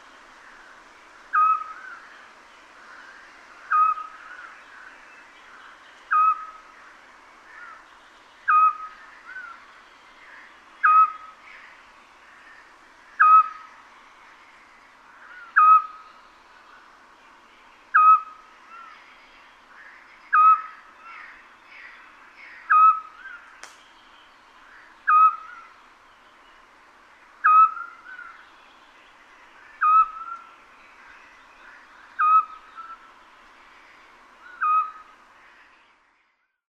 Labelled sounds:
Eurasian Scops Owl (Otus scops)
- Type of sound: duet